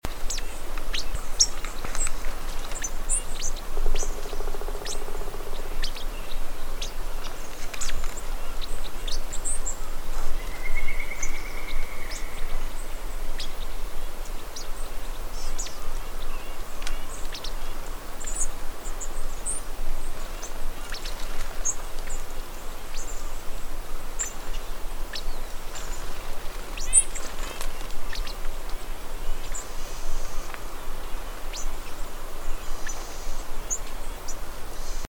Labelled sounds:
White-crowned Sparrow (Zonotrichia leucophrys)
- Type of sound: call, jumbled calls
- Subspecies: pugetensis
- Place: Rocky Point Bird Observatory, Metchosin, Vancouver Island, BC, Canada
- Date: 2012-09-01 07:19